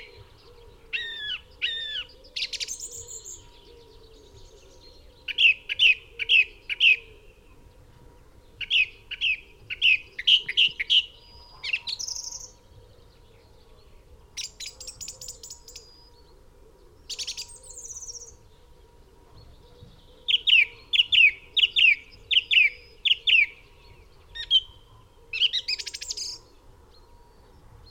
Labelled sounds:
Song Thrush (Turdus philomelos)
- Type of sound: song